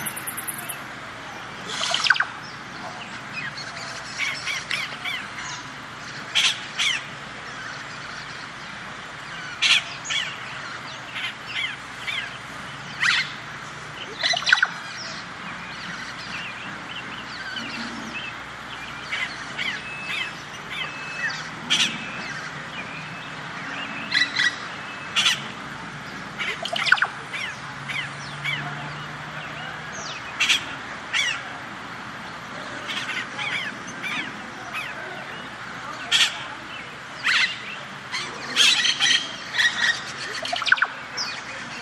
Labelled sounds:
Yellow-rumped Cacique (Cacicus cela)